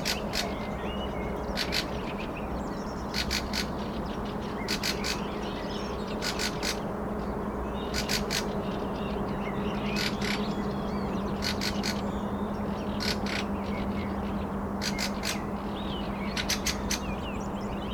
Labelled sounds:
Fieldfare (Turdus pilaris)